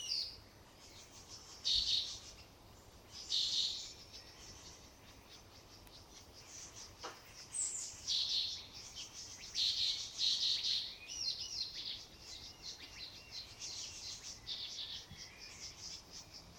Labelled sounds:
Sultan Tit (Melanochlora sultanea)